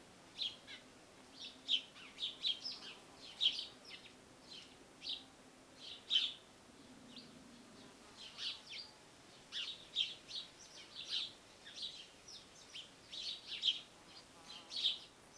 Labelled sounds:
House Sparrow (Passer domesticus)
- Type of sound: call
- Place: Gmina Krzemieniewo (near Bojanice), Powiat leszczyński, Wielkopolskie, Poland
- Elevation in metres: 100
- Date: 2022-08-10 09:45
- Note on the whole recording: Small old garden in a small village adjacent to small cow and pig farm. Birds breeding in the farm calling from a garden trees. No edit